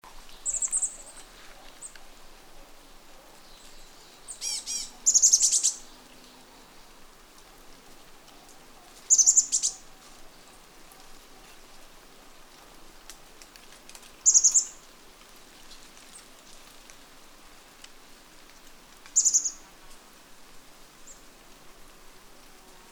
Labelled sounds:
Chestnut-backed Chickadee (Poecile rufescens)
- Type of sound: call
- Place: Rocky Point Bird Observatory, Metchosin, Vancouver Island, BC, Canada
- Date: 2012-08-24 11:08